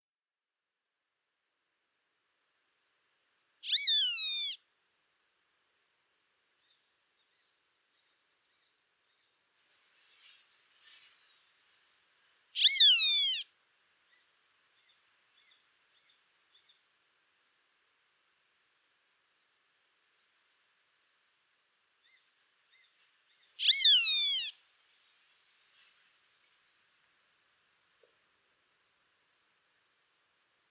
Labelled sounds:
Roadside Hawk (Rupornis magnirostris)
- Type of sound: call
- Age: adult
- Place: Santa Fe, Tapachula, Chiapas, Mexico
- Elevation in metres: 10
- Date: 2013-08-03 14:30